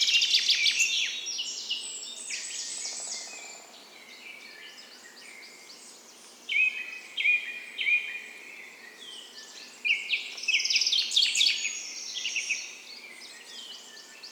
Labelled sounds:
Common Chaffinch (Fringilla coelebs)
- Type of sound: song